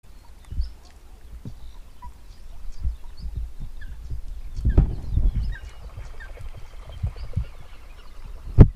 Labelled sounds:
Eurasian Coot (Fulica atra)
- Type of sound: call
- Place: complejo endorréico de las cabezas de san juan, sevilla, andalucía, Spain
- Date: 2014-04-12